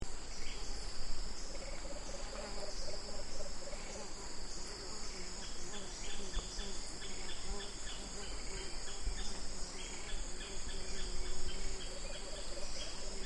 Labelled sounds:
Lemon-throated Barbet (Eubucco richardsoni)
- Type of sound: song
- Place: Manu Learning Center, Madre de Dios, Peru
- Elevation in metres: 500
- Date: 2011-06-07 11:32
- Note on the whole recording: soft-singing bird not that far away, 5-10m up in advanced secondary forest